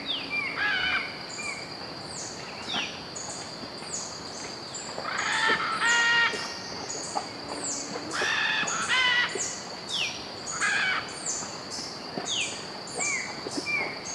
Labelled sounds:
Military Macaw (Ara militaris)
- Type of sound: song